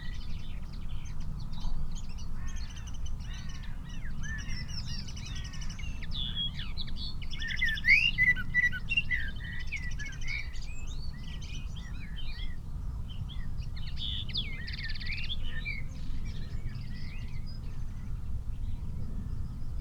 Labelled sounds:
Song Thrush (Turdus philomelos)
- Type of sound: song